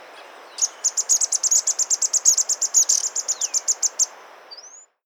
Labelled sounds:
Torrent Tyrannulet (Serpophaga cinerea)
- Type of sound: call
- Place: Ukuku Rural Lodge, Juntas, Ibague, Tolima, Colombia @ (4.5585, -75.3275), Colombia
- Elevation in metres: 1900
- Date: 2020-07-15 07:30